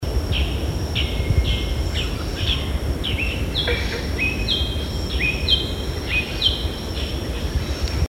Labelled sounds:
Long-tailed Triller (Lalage leucopyga)
- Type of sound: call, song
- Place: Tawaitara 3 km E Kirakira, Makira, Solomon Islands
- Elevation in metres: 20
- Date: 2006-11-24 06:30
- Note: Tape ref. B 176-179